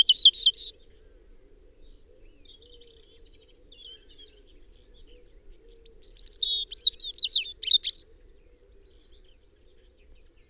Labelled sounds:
European Robin (Erithacus rubecula)
- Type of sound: song
- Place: Ryedale District (near Helperthorpe), North Yorkshire, England, United Kingdom
- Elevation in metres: 80
- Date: 2017-06-15 05:30